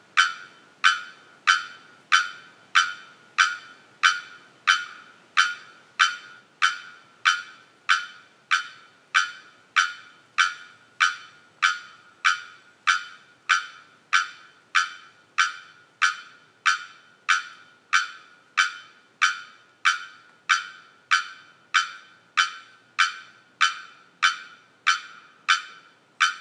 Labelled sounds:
Bearded Bellbird (Procnias averano)
- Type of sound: song